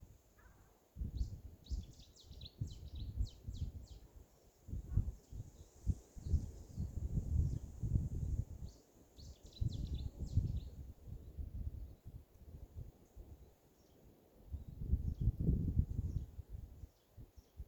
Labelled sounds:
Cetti's Warbler (Cettia cetti)
- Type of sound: song
- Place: San Giovanni in Fiore, Province of Cosenza, Calabria, Italy
- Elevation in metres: 600
- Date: 2022-04-15 15:00